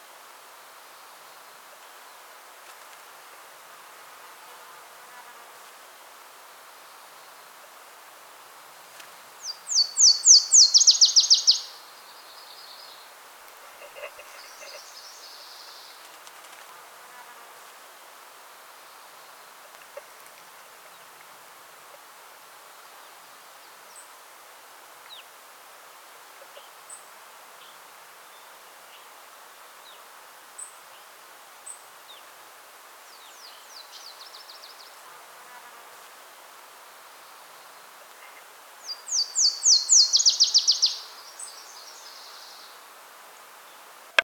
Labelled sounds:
Nashville Warbler (Leiothlypis ruficapilla)
- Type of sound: song